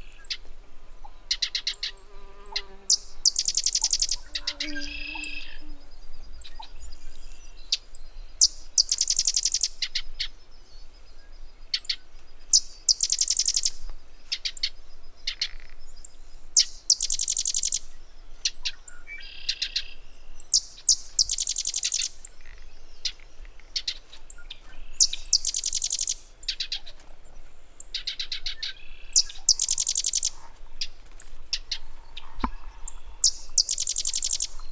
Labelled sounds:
Sedge Wren (Cistothorus stellaris)